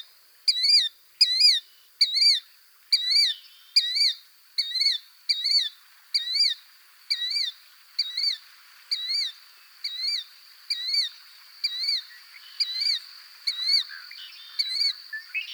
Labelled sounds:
Killdeer (Charadrius vociferus)
- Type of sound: flight call